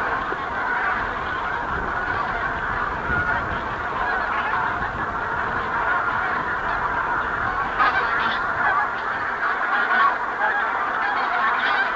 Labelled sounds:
Taiga Bean Goose (Anser fabalis)
- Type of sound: flight call